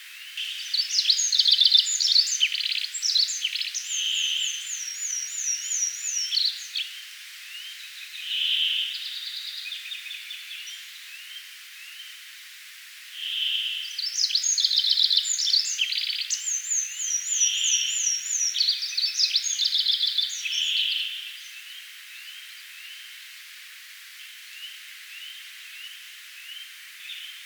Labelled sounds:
Olive-backed Pipit (Anthus hodgsoni)
- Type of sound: song
- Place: Baikal Ringing Station, Tankhoy, Irkutsk, Russian Federation
- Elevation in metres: 440
- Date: 2018-06-10 05:22